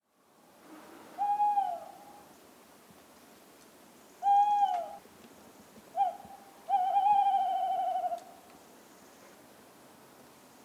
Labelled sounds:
Tawny Owl (Strix aluco)
- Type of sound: call
- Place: Basildon District (near Billericay), Essex, England, United Kingdom
- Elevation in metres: 50
- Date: 2016-10-30 05:00
- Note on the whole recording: Recorded this morning - two sounds - the first typically associated with this bird. I think the latter half of the recording is still a tawny owl but maybe a female? Some editing to remove the worst of the handling noise - this was cutting rather than noise reduction, so some intervals have been shortened